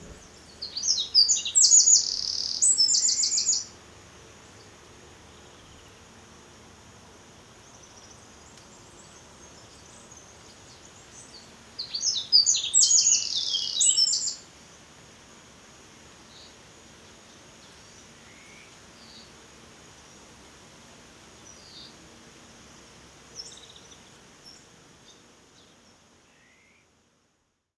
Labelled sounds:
Eurasian Wren (Troglodytes troglodytes)
- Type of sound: song